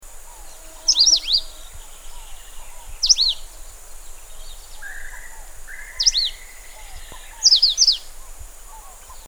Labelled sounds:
Coal-crested Finch (Charitospiza eucosma)
- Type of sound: canto
- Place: Área 7 - Consultoria Terracal, Guadalupe-PI, Piauí, Brazil
- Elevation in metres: 135
- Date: 2015-03-22 07:50
- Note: remarks:Macho; habitat:Cerrado/Caatinga; recorder:Sony PCM-M10; microphone:Sennheiser ME-066; volume setting:5.; weather:Nublado